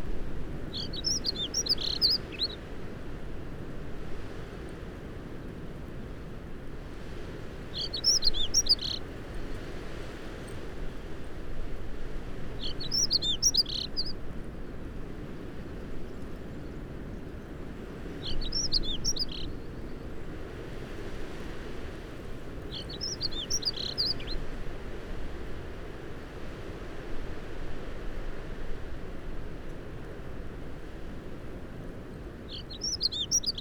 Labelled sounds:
Dunnock (Prunella modularis)
- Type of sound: song